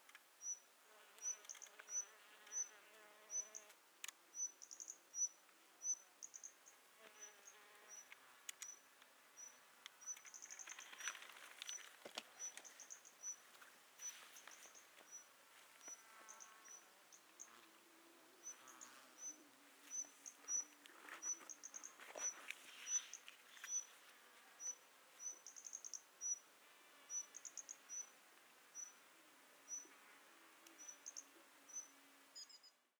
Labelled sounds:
Blue-capped Redstart (Phoenicurus coeruleocephala)
- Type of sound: call